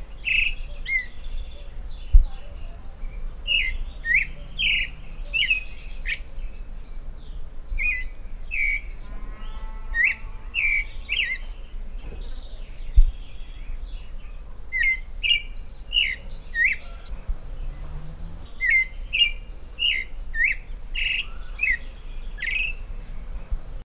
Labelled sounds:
Creamy-bellied Thrush (Turdus amaurochalinus)
- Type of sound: song